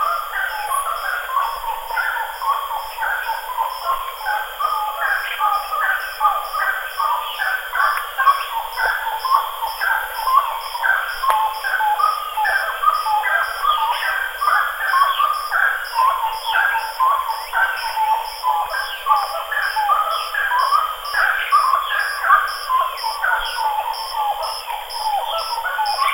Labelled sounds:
Grey-cowled Wood Rail (Aramides cajaneus)
- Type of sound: song